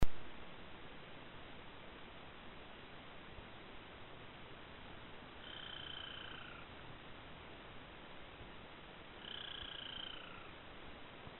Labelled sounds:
Pale-bellied Tapaculo (Scytalopus griseicollis)
- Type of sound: call
- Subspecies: griseicollis
- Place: Quebrada la Vieja, Colombia
- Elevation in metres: 2500
- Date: 2008-10-06 07:00